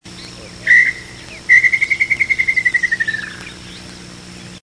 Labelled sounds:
Small-billed Tinamou (Crypturellus parvirostris)
- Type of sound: song
- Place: Serra da Passira, Passira, Pernambuco, Brazil
- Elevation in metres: 171
- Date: 2006-08-06 07:30